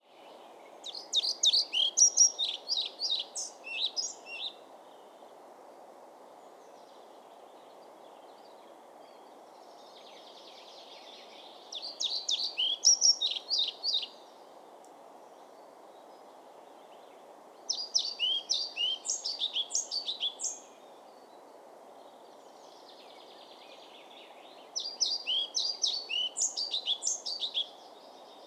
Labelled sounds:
European Pied Flycatcher (Ficedula hypoleuca)
- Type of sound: song
- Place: Baggböle, Umeå, Västerbottens län, Sweden
- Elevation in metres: 10
- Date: 2018-05-21 07:30